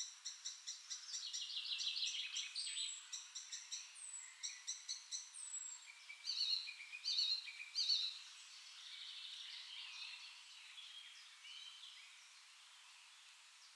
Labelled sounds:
Icterine Warbler (Hippolais icterina)
- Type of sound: song